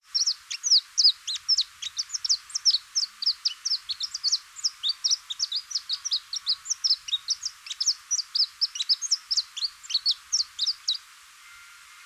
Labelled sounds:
Moustached Flowerpiercer (Diglossa mystacalis)
- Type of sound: song
- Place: Bosque Unchog, Huánuco, Peru
- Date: 2008-07-29 08:15
- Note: ID certainty 100%. (Archiv. tape 533 side A track 121 seq. A)